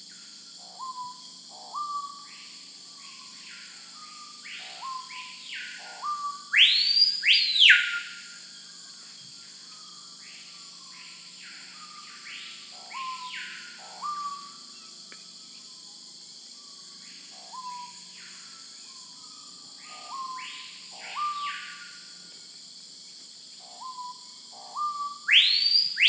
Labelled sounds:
Screaming Piha (Lipaugus vociferans)
- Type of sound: song
- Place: Reserva Natural Palmarí, Rio Javarí, AM, Brazil
- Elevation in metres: 80
- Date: 2018-10-23 08:30